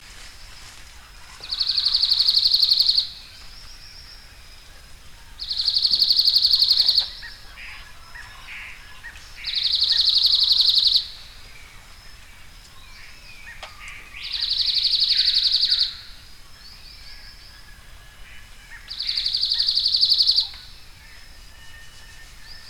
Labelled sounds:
Tooth-billed Wren (Odontorchilus cinereus)
- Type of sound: song
- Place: Rio Cristalino Jungle Lodge, Mato Grosso, Brazil
- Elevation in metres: 200
- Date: 2005-07-21 08:00
- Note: ID certainty 100%. (Archiv. tape 372 side A track 13 seq. A)